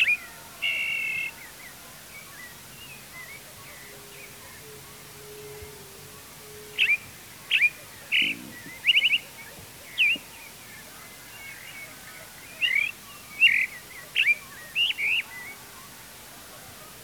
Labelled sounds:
Creamy-bellied Thrush (Turdus amaurochalinus)
- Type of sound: song